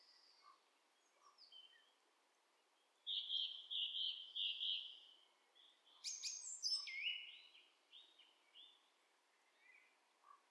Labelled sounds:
Song Thrush (Turdus philomelos)
- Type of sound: song
- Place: Gemeinde Düns (near Düns), Feldkirch, Vorarlberg, Austria
- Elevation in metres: 700
- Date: 2014-03-06 19:00
- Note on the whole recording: song at dusk, ZOOM H2, Audacity: Highpass Filter 1200Hz 6db + 300Hz 24db + Rauschverminderung